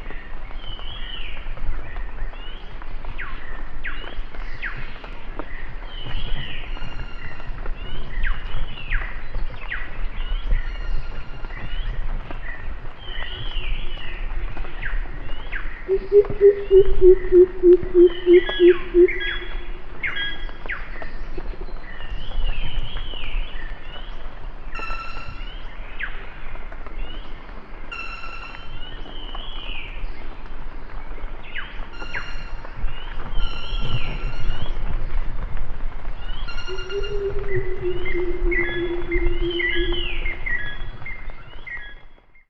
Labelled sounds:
Greater Coucal (Centropus sinensis)
- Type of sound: song